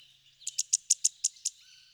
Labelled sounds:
Black-and-white Warbler (Mniotilta varia)
- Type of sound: flight call
- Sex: male
- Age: adult, uncertain
- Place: MEX, Oax, oaxaca Jardin Botanico, Mexico
- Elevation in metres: 1600
- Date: 2020-03-29 09:00
- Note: wildtronics mono amplified Tascam DR05 Audacity, normalized -10db aufilter bird release after banding